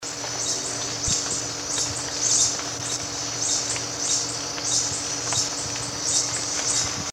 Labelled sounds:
Great-billed Hermit (Phaethornis malaris)
- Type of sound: song
- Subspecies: moorei
- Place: Orellana: 'Maxus' road km 37 (27 km SSE Pompeya), Ecuador
- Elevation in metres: 250
- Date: 1994-07-04 7:00